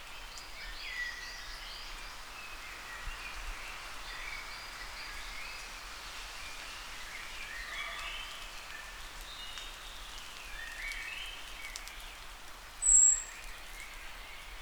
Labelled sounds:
Eurasian Treecreeper (Certhia familiaris)